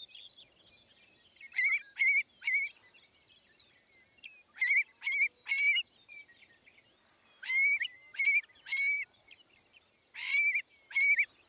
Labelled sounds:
Long-billed Curlew (Numenius americanus)